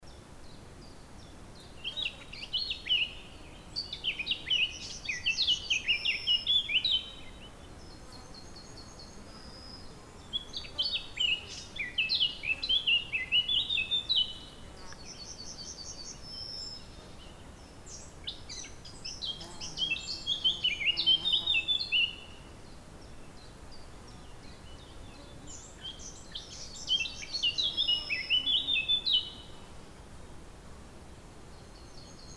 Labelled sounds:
Eurasian Blackcap (Sylvia atricapilla)
- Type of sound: song
- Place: Ősagárd, Rétsági, Nógrád County, Hungary
- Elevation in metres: 260
- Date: 2016-07-02 10:04
- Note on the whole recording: The recording was not modified. The bird was singing low down in a bushy woodland edge. Some phrases include imitations of Common Nightingale and Song Thrush songs